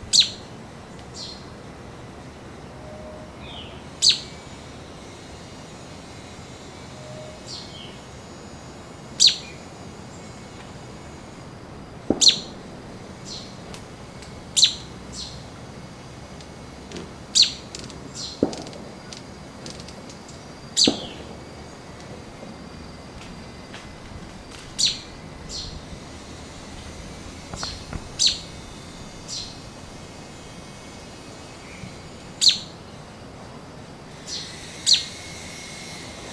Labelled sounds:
Black-faced Antbird (Myrmoborus myotherinus)
- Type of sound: call